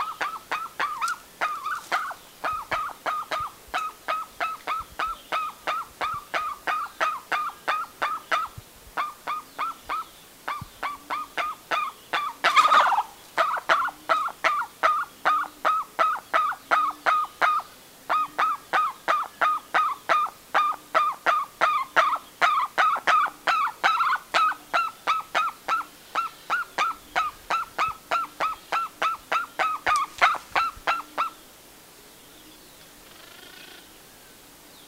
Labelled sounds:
Band-tailed Guan (Penelope argyrotis)
- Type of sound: alarm call